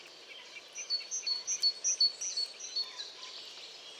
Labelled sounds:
Great Tit (Parus major)
- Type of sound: song
- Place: Bernissart, Hainaut, Wallonie, Belgium
- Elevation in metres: 20
- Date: 2021-05-20 07:43